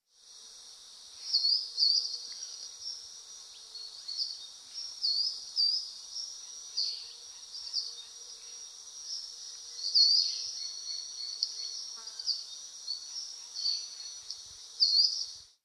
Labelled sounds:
Mishana Tyrannulet (Zimmerius villarejoi)
- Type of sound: call
- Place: Quebrada Upaquihua, San Martín, Peru
- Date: 2008-01-02 10:00
- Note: ID certainty 95%. (Archiv. tape 525 side A track 56 seq. A)